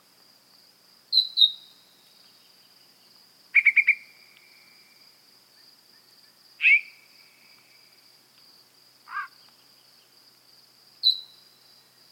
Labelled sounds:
Yellow-breasted Chat (Icteria virens)
- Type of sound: song
- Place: Spring Brook Trail, Boulder County, Colorado, United States
- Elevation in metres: 1800
- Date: 2017-06-18 04:11
- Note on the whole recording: This is the same individual as in XC376233